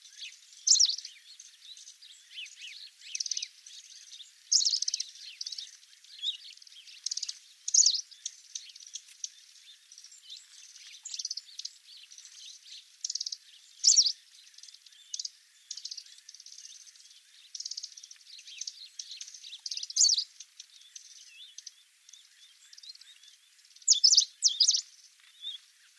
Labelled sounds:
Green Warbler (Phylloscopus nitidus)
- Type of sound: call
- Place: Khar Turan National Park (near Biyārjomand), Shahrud, Semnan, Iran
- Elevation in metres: 1100
- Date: 2019-04-29 07:30